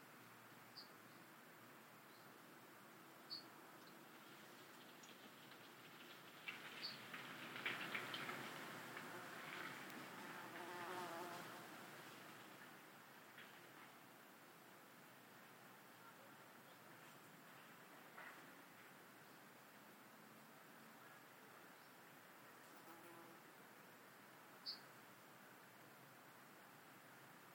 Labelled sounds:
Yellowhammer (Emberiza citrinella)